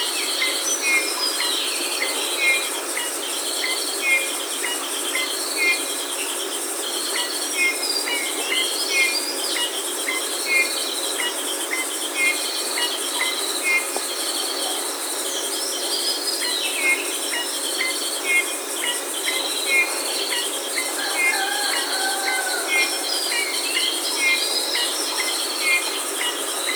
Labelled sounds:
Crested Drongo (Dicrurus forficatus)
- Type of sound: song